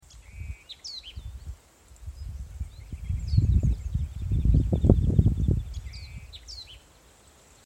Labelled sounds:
White-eyed Vireo (Vireo griseus)
- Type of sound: song
- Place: General Bravo, Nuevo León, Mexico
- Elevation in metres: 260
- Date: 2017-05-10 08:33